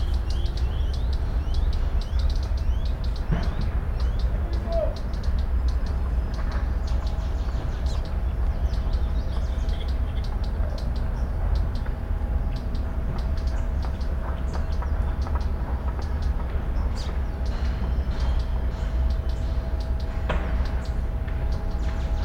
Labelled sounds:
Green Kingfisher (Chloroceryle americana)
- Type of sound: song
- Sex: male
- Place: Costa del Este, near Panama City, Panama
- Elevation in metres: 0
- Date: 2017-04-24 07:23
- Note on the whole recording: Male was perched about 8 m from me, at head height. Lots of construction and road noise